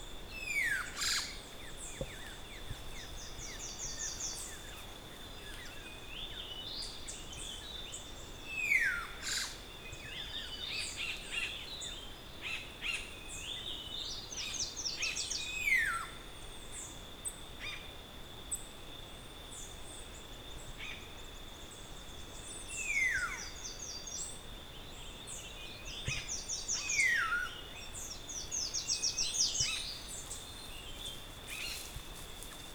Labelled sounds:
Southern Mountain Cacique (Cacicus chrysonotus)
- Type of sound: song
- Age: adult
- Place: Cali, Valle del Cauca, Colombia
- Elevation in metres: 2200
- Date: 2019-01-04 08:30